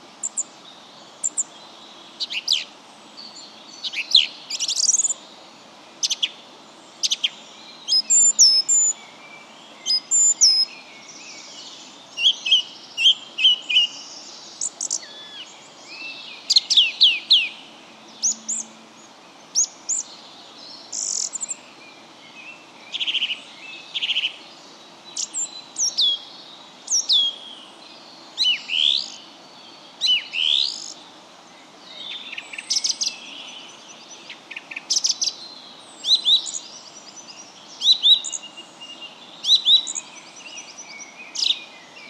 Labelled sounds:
Song Thrush (Turdus philomelos)
- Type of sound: song